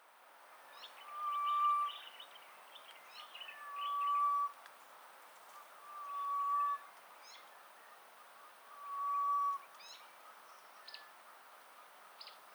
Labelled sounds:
Grey-headed Bushshrike (Malaconotus blanchoti)
- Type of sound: song
- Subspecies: blanchoti
- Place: Kafountine, Bignona, Casamance, Senegal
- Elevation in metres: 2
- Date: 2019-05-17 08:00
- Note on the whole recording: Presumed pair, singing and excited calls (0:23), flying from tree to tree